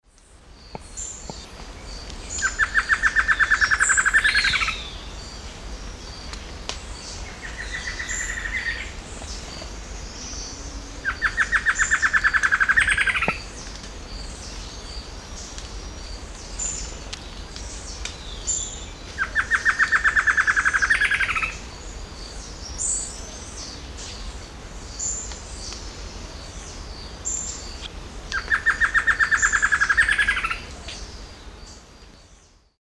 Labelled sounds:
Chapman's Antshrike (Thamnophilus zarumae)
- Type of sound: song
- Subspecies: zarumae
- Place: Loja: El Limo, Ecuador
- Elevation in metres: 900